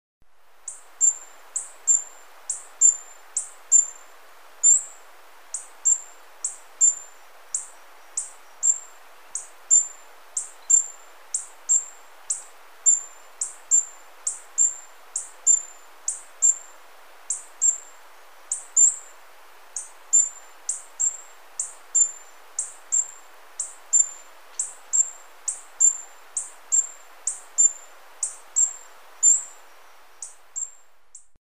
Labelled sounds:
Tawny-bellied Hermit (Phaethornis syrmatophorus)
- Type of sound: song
- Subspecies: syrmatophorus
- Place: Nariño: Río Ñambí, Colombia
- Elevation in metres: 1300